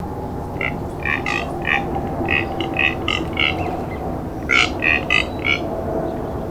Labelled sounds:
Neotropic Cormorant (Nannopterum brasilianum)
- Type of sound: call
- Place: Fort Lowell Park (near Tucson), Pima County, Arizona, United States
- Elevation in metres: 750
- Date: 2023-12-24 09:30
- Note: Several birds using this urban park and pond. Two were perched in a pondside cottonwood, vocalizing. An unfortunate aircraft flyover degraded and otherwise good recording. Trimmed and normalized